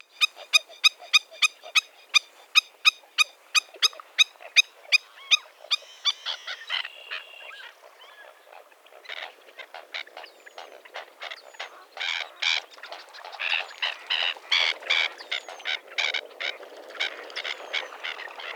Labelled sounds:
Black-necked Stilt (Himantopus mexicanus)
- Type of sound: alarm call, call, flight call
- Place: Warner Wetlands, Lake County, Oregon, United States
- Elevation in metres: 1400
- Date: 2019-05-30 12:30
- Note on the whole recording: Single bird flew in calling and after landing immediately started an impressive broken wing display while other Stilts stood around and called. Stilt was in shallow bond in a large wetland surrounded by sage scrub